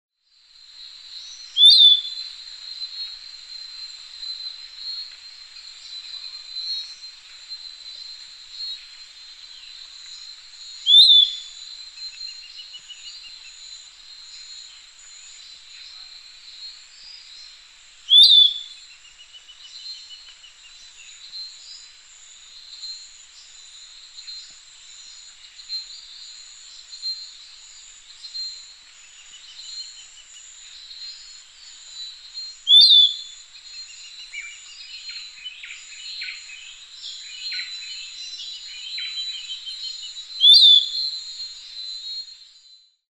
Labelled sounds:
Piratic Flycatcher (Legatus leucophaius)
- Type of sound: song
- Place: Lower Rio Caura area, Bolivar, Venezuela
- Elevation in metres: 50
- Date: 1997-03-26 17:00
- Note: ID certainty 100%. (Archiv. tape 55 side B track 5 seq. A)